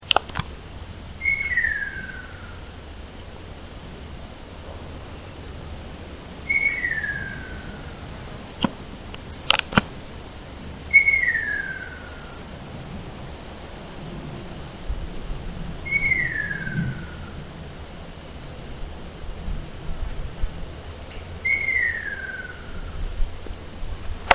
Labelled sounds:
Ruddy Kingfisher (Halcyon coromanda)
- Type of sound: song
- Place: Yanbaru Area Okinawa, Japan
- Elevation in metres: 150
- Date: 2013-06-05 09:30